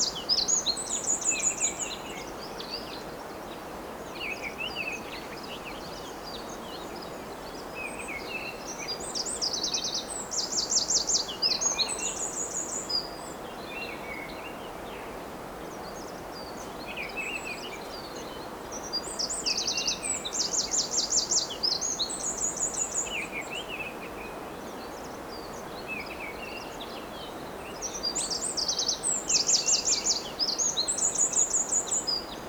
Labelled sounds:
Eurasian Wren (Troglodytes troglodytes)
- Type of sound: song